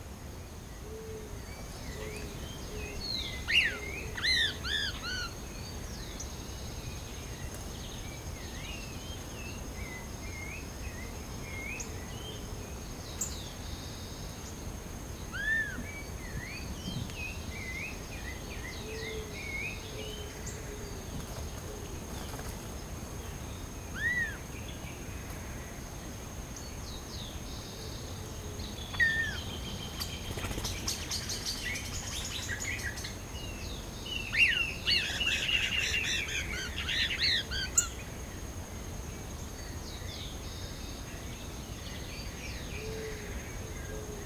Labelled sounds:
Large Elaenia (Elaenia spectabilis)
- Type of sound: call, song
- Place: Victoria, Entre Ríos, Argentina
- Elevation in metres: 10
- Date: 2020-11-25 15:00
- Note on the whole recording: ID corregido por Emilio Ariel Jordan. Existe la duda si a los segundos 14 y 24 corresponde a una llamada de Myiarchus swainsoni o si es de Elaenia spectabilis. ID corrected by Emilio Ariel Jordan. There is a doubt if at seconds 14 and 24 it corresponds to a call by Myiarchus swainsoni or if it is by Elaenia spectabilis